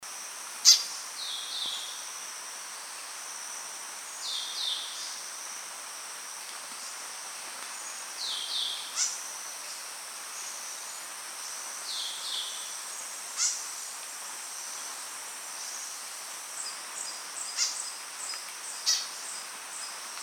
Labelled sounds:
Visayan Blue Fantail (Rhipidura samarensis)
- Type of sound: call
- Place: Trail to plateau, Samar National Park HQ, Eastern Visayas, Philippines
- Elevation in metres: 260
- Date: 2020-02-20 13:52